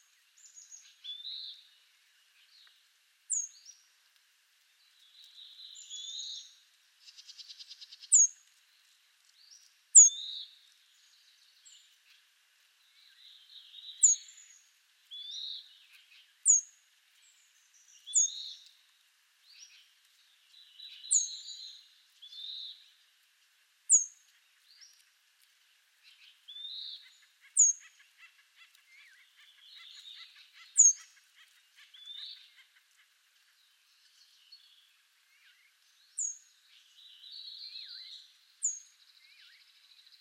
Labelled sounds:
Brown Creeper (Certhia americana)
- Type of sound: call